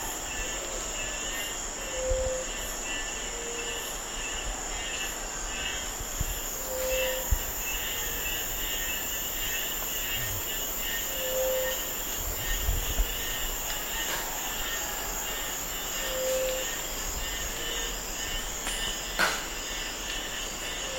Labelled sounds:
Grey-fronted Dove (Leptotila rufaxilla)
- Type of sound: song